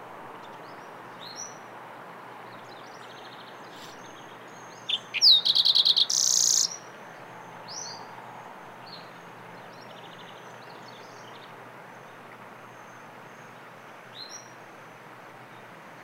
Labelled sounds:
Green-tailed Towhee (Pipilo chlorurus)
- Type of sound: song